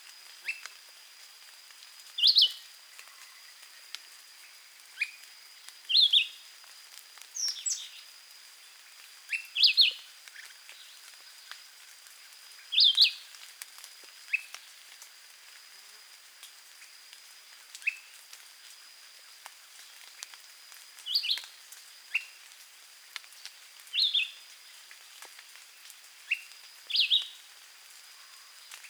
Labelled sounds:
Chivi Vireo (Vireo chivi)
- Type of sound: song